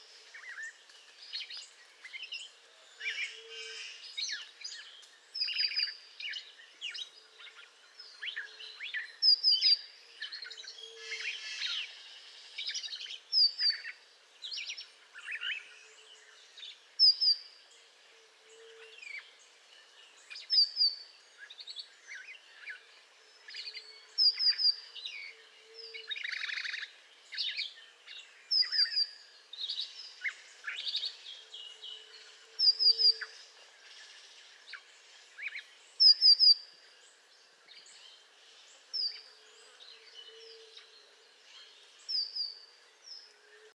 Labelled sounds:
West Mexican Euphonia (Euphonia godmani)
- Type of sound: call